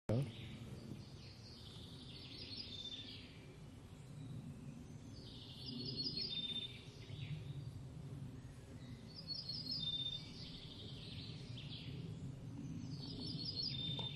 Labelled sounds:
Ortolan Bunting (Emberiza hortulana)
- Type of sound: song
- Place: Služovice, Opava, Moravskoslezský kraj, Czech Republic
- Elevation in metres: 280
- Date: 2018-05-26 13:30